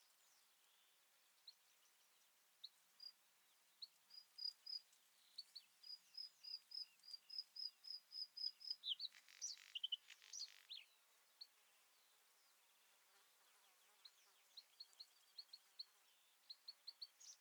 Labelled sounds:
Bluethroat (Luscinia svecica)
- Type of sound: song